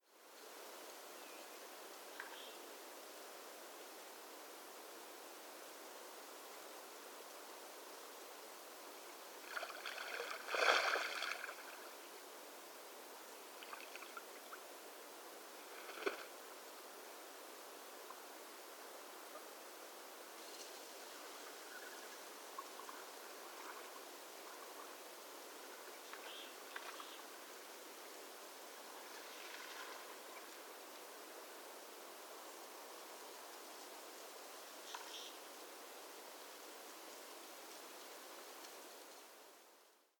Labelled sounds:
Common Goldeneye (Bucephala clangula)
- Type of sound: call
- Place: Robertsfors Ö, Robertsfors Municipality, Västerbottens län, Sweden
- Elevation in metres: 0
- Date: 2019-10-06 04:30